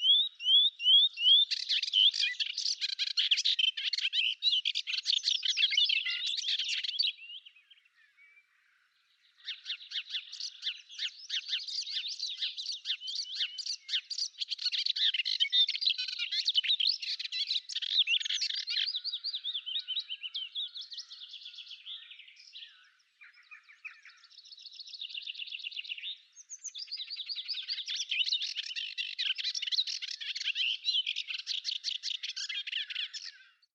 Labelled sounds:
Melodious Warbler (Hippolais polyglotta)
- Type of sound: song